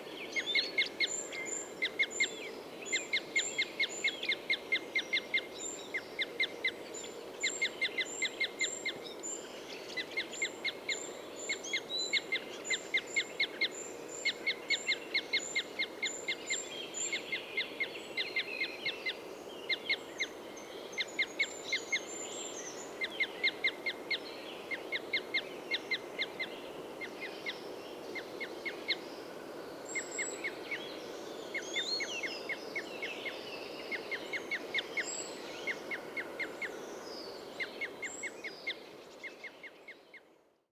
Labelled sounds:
Red Crossbill (Loxia curvirostra)
- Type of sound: call